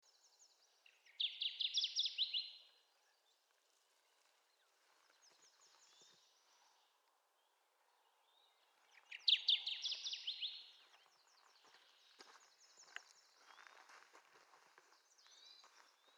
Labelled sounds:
Kirtland's Warbler (Setophaga kirtlandii)
- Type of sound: song
- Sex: male
- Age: adult
- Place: South Staley Lake Road, Crawford County, Michigan, United States
- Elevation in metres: 360
- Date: 2023-05-20 07:05
- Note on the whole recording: may be same as one recorded earlier; when seen, singing from a 2 m leafless scrubby tree; interval altered at 1:44